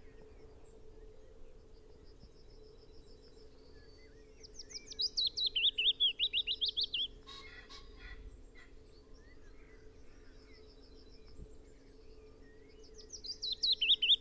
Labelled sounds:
Willow Warbler (Phylloscopus trochilus)
- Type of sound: song